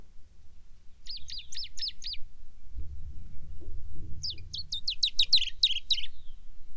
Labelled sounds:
Dusky Warbler (Phylloscopus fuscatus)
- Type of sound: song, subsong
- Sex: male
- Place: Lamaiin Hiid, Saixan-Ovoo, Dundgovi, Mongolia
- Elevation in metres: 1300
- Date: 2023-05-26 06:55